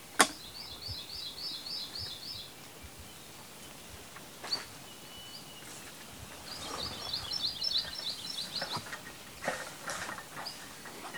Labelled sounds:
Anianiau (Magumma parva)